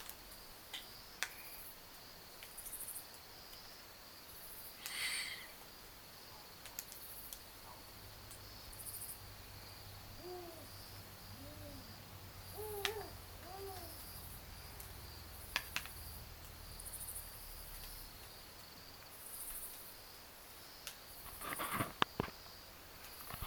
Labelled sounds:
Spotted Eagle-Owl (Bubo africanus)
- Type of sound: call